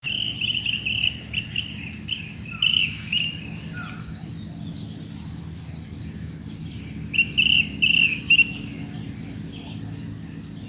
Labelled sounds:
Rainbow Bee-eater (Merops ornatus)
- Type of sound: call
- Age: adult
- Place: Lee Point, Darwin Municipality, Northern Territory, Australia
- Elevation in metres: 10
- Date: 2023-01-27 07:31